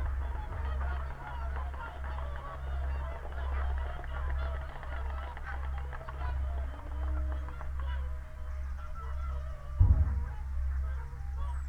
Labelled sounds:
Barnacle Goose (Branta leucopsis)